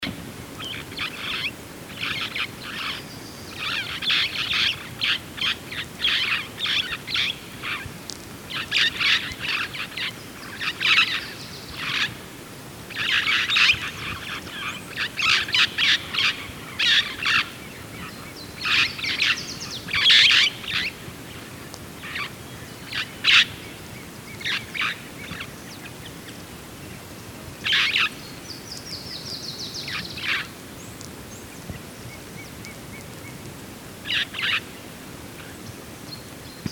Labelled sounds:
White-capped Parrot (Pionus seniloides)
- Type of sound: flight call
- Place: Imbabura: 10 km NW Cuellaje, Cord. de Toisan, Ecuador
- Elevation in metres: 3100
- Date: 1991-09-15